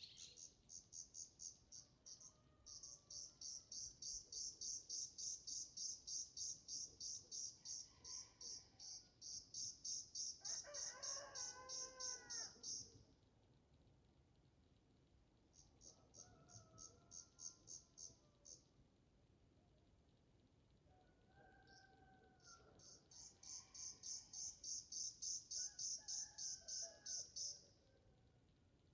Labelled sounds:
Cyprus Wheatear (Oenanthe cypriaca)
- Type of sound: song